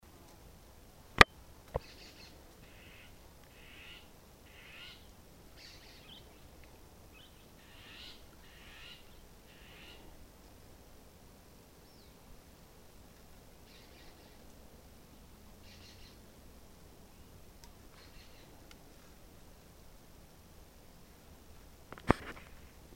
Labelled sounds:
Black-throated Jay (Cyanolyca pumilo)
- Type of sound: song
- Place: Parque Nacional Celaque, Sendero El Gallo, Lempira, Honduras
- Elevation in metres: 2100
- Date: 2016-01-15 17:30